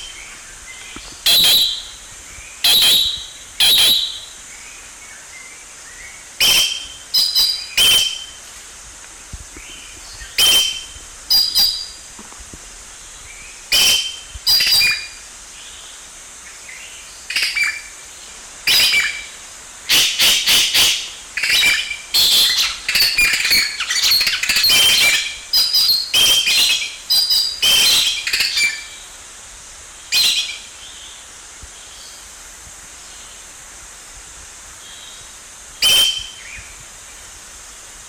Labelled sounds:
Sri Lanka Blue Magpie (Urocissa ornata)
- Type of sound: call